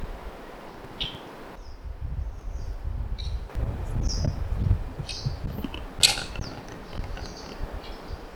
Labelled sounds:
Amazon Kingfisher (Chloroceryle amazona)
- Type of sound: flight call
- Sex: female
- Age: adult
- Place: Alto Paraíso de Goiás, Alto Paraíso de Goiás, Goiás, Brazil
- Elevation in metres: 1200
- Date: 2021-06-24 10:32